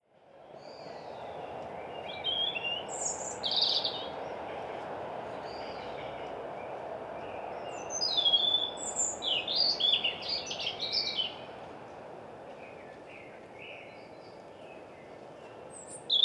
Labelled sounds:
European Robin (Erithacus rubecula)
- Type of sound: song
- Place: Square René Le Gall, Paris XIII, France
- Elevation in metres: 30
- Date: 2024-05-03 21:00